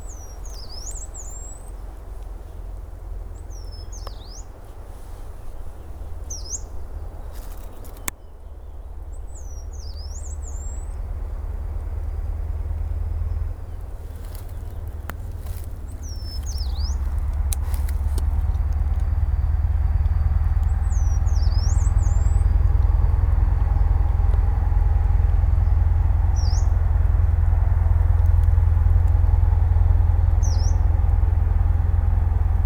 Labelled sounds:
Yellow-browed Warbler (Phylloscopus inornatus)